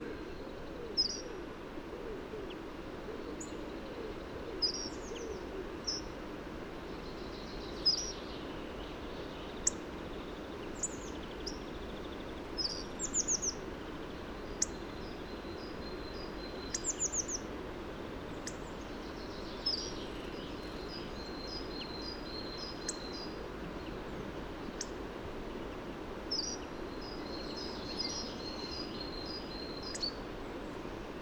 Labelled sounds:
Hawfinch (Coccothraustes coccothraustes)
- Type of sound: call, song
- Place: Baggböle, Umeå, Västerbottens län, Sweden
- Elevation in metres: 10
- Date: 2018-04-16 07:30